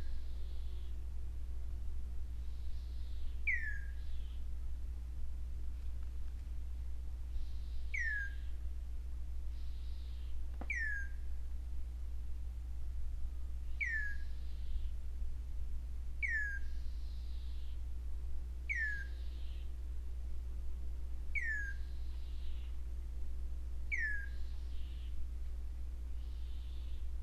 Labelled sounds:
Chestnut-crowned Antpitta (Grallaria ruficapilla)